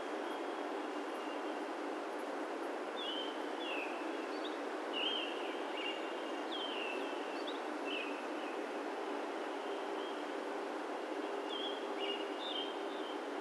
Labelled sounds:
Austral Thrush (Turdus falcklandii)